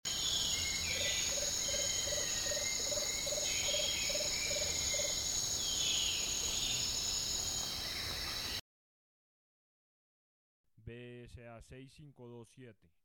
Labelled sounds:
Lemon-throated Barbet (Eubucco richardsoni)